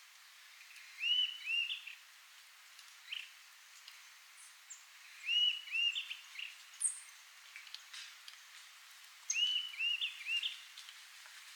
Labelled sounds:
Yungas Tyrannulet (Phyllomyias weedeni)